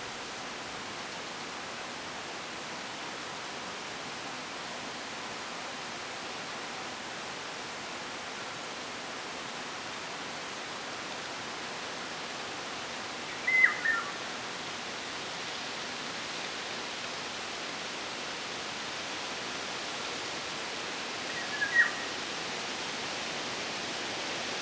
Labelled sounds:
Eurasian Golden Oriole (Oriolus oriolus)
- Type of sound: song